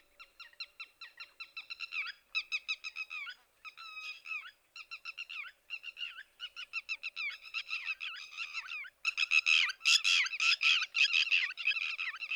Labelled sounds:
Red-wattled Lapwing (Vanellus indicus)
- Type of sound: call
- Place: Bharatpur, Rajasthan, India
- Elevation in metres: 180